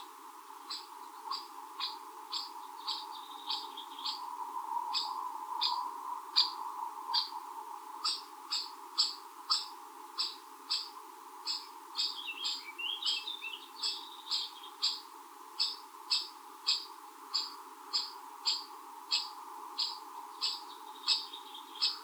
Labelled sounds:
Great Spotted Woodpecker (Dendrocopos major)
- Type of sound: alarm call